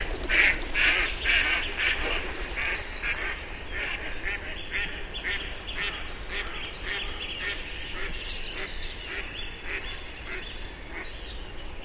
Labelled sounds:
Mallard (Anas platyrhynchos)
- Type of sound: flight call
- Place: Valle du gesvres entre pont de forges et Pont de la Verriere, La Chapelle-sur-Erdre, Loire-Atlantique, Pays de la Loire, France
- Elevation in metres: 10
- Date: 2016-01-10 09:30